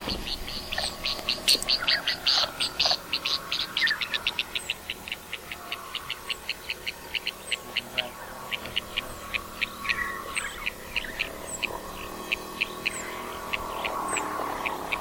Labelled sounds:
Tibetan Partridge (Perdix hodgsoniae)
- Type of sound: alarm call, flight call
- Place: Haixi, Qinghai, China
- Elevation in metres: 3300
- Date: 2014-07-04 11:30
- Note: Bird in flight spooked from waist high grass and landing and continuing to call